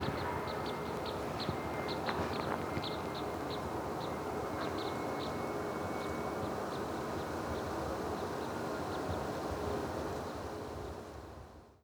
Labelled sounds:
Red Crossbill (Loxia curvirostra)
- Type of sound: alarm call, flight call
- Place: Naturpark Stromberg-Heuchelberg, Baden-Württemberg, Germany
- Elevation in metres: 280
- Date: 2018-09-01 16:34
- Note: Type D. Two Crossbills in straight flight over mixed forest, followed by a Sparrowhawk about 20 sec later